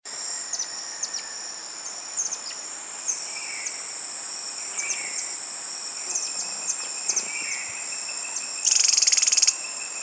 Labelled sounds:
White-eyed Stipplethroat (Epinecrophylla leucophthalma)
- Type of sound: call, song
- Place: Igarapé Chandless-chá, Parque Estadual Chandless, Manuel Urbano, Acre, Brazil
- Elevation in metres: 200
- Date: 2008-02-22 10:00
- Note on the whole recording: DCB 608-5, during agonistic encounter